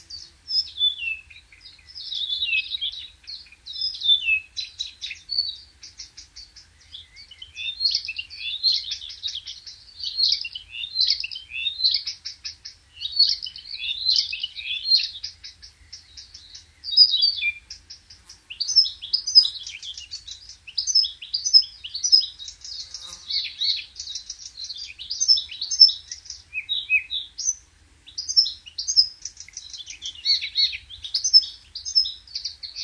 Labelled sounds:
Blyth's Reed Warbler (Acrocephalus dumetorum)
- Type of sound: song